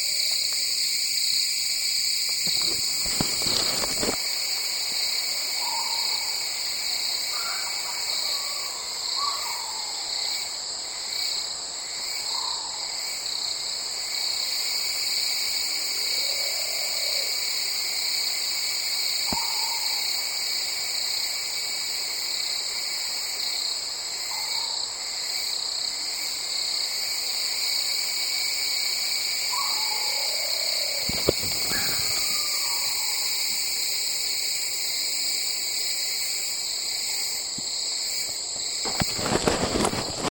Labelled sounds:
Vanuatu Megapode (Megapodius layardi)
- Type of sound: call